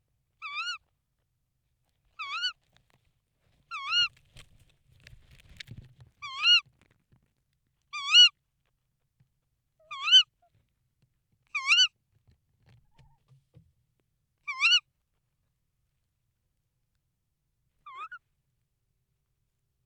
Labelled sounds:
Tawny Owl (Strix aluco)
- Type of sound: call